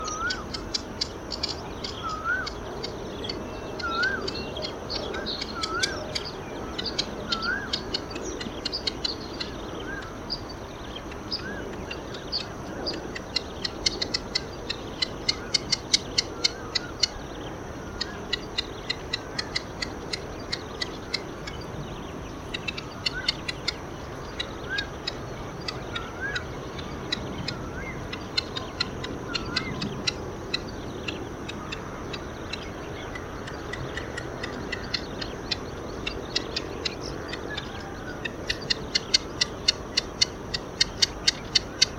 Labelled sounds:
Lanceolated Warbler (Locustella lanceolata)
- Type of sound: call
- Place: Lat Krabang, Thailand
- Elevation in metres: 0
- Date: 2019-11-26 07:00